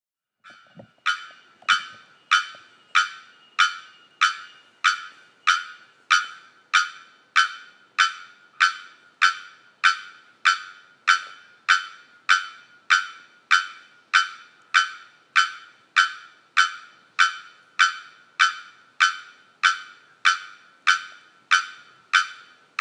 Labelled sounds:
Bearded Bellbird (Procnias averano)
- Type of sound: song
- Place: Asa Wright Nature Centre, Trinidad & Tobago
- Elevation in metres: 280
- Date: 2019-02-17 16:00
- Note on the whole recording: Natural vocalizations from an adult male perched about 4m up in lower midstory of secondary forest along Discovery Trail of lodge with at least three others audible in background. First three series of multi-note songs followed by single-note louder songs and then another multinote. Bird maintained mouth open for the multi-note delivery, but proceeded to preen and move about on perch between louder single-note songs, when its mouth opened far wider, and it often moved its head forward as it vocalized. Pretty awesome to observe!